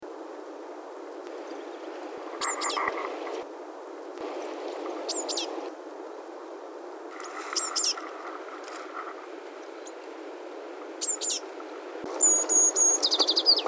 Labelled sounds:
Azure Tit (Cyanistes cyanus)
- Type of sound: call, song
- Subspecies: yenisseensis
- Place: Tuul River SW of Ulaanbaatar (approx location), Mongolia
- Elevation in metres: 1200
- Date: 2013-05-07 17:00
- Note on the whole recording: Subspecies probably yenisseensis at this location. This cut has been edited to remove sections of loud wind noise, and filtered throughout